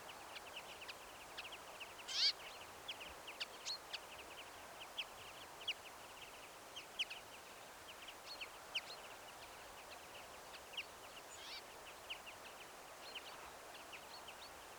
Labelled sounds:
Brambling (Fringilla montifringilla)
- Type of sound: flight call
- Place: Armorique Natural Regional Park (near Ouessant), Finistère, Bretagne, France
- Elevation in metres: 30
- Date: 2018-11-02 09:00